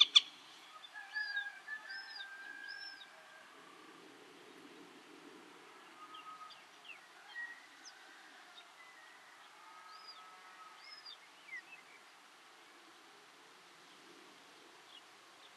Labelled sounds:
Montagu's Harrier (Circus pygargus)
- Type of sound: alarm call